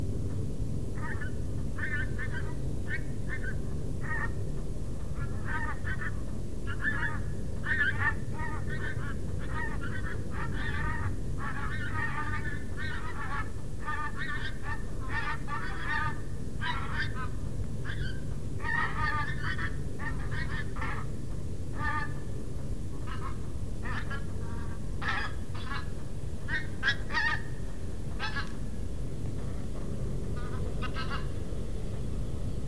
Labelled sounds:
Pink-footed Goose (Anser brachyrhynchus)
- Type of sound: flight call, nocturnal flight call
- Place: Great Britain (near Hunmanby), North Yorkshire, England, United Kingdom
- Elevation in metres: 60
- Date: 2021-03-22 03:36